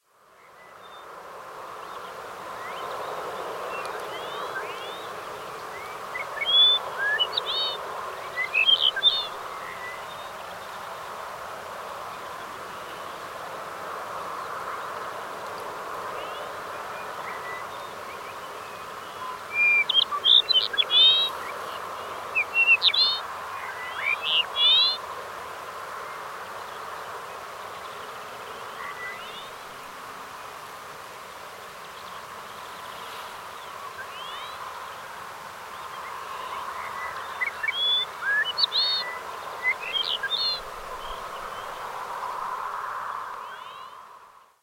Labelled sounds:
Dupont's Lark (Chersophilus duponti)
- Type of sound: song
- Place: Zaida, Morocco
- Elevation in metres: 1500
- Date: 2013-03-22 8:56